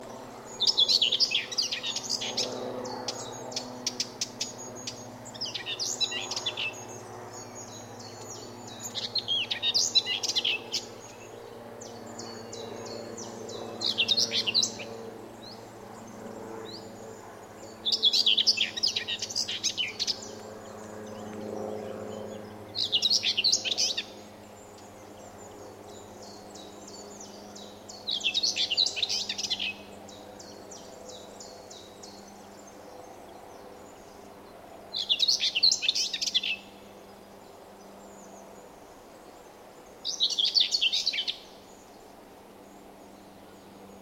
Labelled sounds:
Common Whitethroat (Curruca communis)
- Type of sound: song
- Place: Parc Naturel Régional du Marais Poitevin (near La Faute-sur-Mer), Vendée, Pays de la Loire, France
- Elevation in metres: 0
- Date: 2018-04-17 15:30
- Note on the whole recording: At the edge of a pine forest bordering the ocean. Different bird from XC436197 ( located approximately 150 meters of each other)